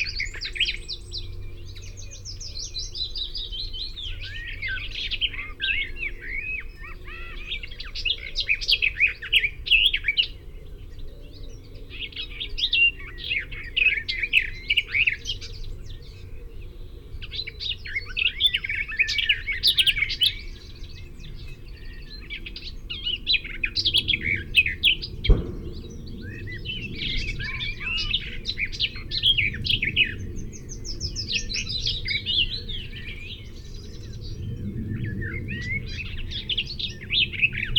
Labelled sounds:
Garden Warbler (Sylvia borin)
- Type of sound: song